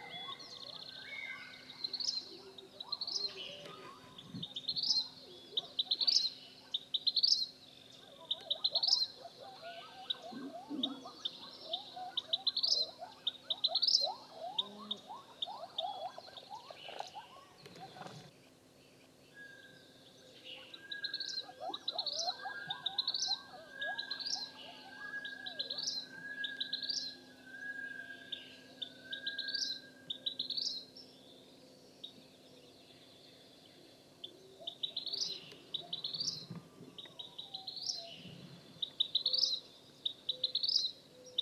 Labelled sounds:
Vermilion Flycatcher (Pyrocephalus obscurus)
- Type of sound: dawn song